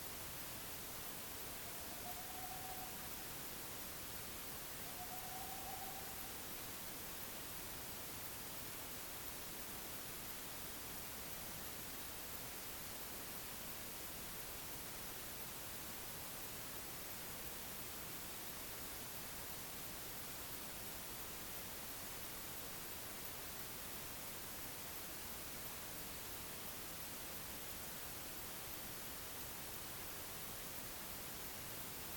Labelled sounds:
Boreal Owl (Aegolius funereus)
- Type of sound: song